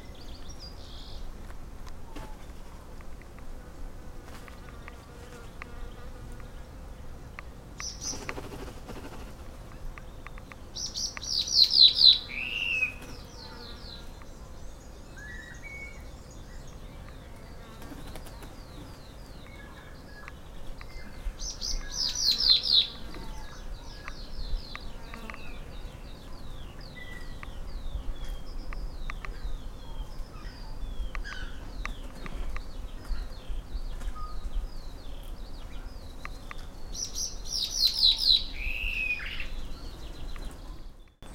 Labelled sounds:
Whitehead (Mohoua albicilla)
- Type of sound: song